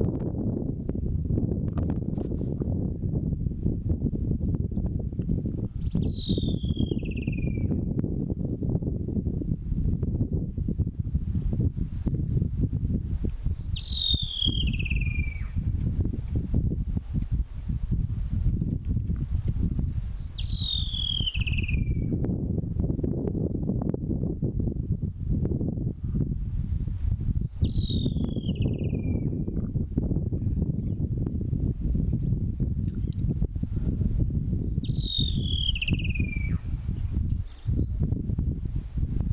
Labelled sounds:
African Rock Pipit (Anthus crenatus)
- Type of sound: song